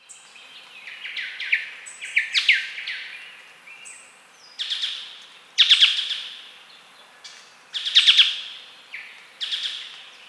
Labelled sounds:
White-cheeked Honeyeater (Phylidonyris niger)
- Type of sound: call, song
- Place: Yuraygir National Park, New South Wales, Australia
- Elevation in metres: 10
- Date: 2015-10-17 08:30